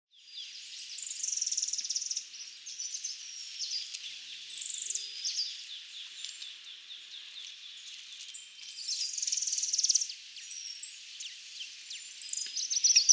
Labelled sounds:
Buff-barred Warbler (Phylloscopus pulcher)